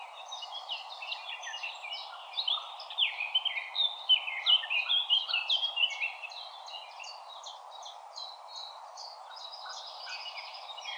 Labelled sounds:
Eurasian Blackcap (Sylvia atricapilla)
- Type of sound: song